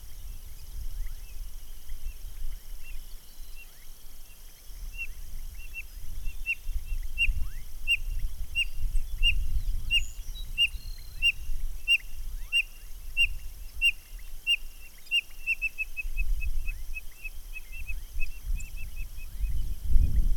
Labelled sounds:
Spotted Nothura (Nothura maculosa)
- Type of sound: song
- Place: Parque Nacional Serra da Canastra, São Roque de Minas, MG, Brazil
- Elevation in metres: 1100
- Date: 2017-01-21 05:00
- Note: Recorder: Songmeter SM2+ / Microphone: SMX-II / Amplified by factor 12.0 with Raven Pro 1.6 software. Data used in the recorder's undergraduate thesis. Universidade Federal do Rio Grande do Norte, Brazil. Part of the sound collection of the Laboratory of Bioacoustics (LaB), UFRN, Brazil